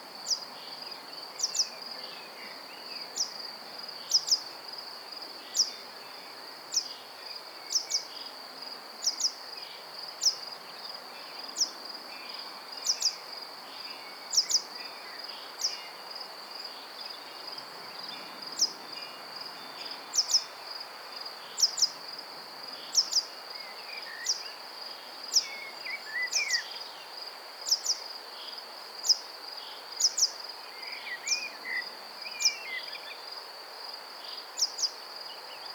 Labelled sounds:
Common Chaffinch (Fringilla coelebs)
- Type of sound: call